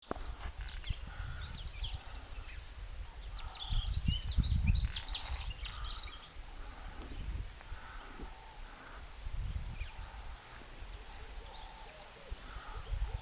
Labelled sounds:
Cape Canary (Serinus canicollis)
- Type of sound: song
- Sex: male
- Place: Eingedi, Ladybrand, Free State, South Africa
- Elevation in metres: 1600
- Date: 2023-08-16 12:00